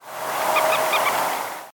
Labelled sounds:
Common Moorhen (Gallinula chloropus)
- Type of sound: flight call
- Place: Hägendorf, Olten, Solothurn, Switzerland
- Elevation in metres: 500
- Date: 2016-04-07 00:57